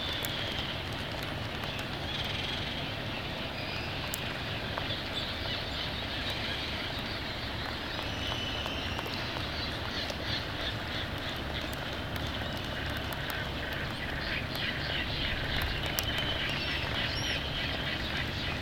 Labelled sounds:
Laysan Albatross (Phoebastria immutabilis)